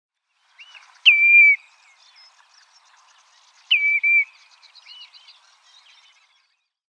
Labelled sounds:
Common Redshank (Tringa totanus)
- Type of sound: call
- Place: Maldon District, Essex, England, United Kingdom
- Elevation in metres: 0
- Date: 2022-05-04 09:00